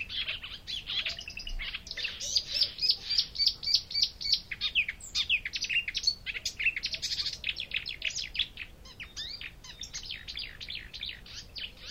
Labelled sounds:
Marsh Warbler (Acrocephalus palustris)
- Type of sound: song